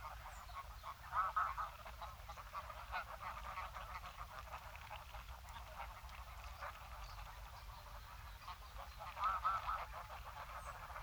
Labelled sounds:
Greylag Goose (Anser anser)